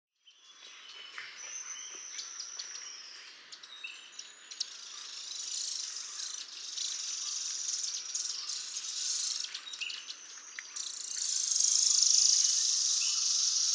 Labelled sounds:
Yellow-throated Fulvetta (Schoeniparus cinereus)
- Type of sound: call
- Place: Eagle Nest, Bompu camp area, Arrunachal Pradesh, India
- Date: 2018-04-03 07:00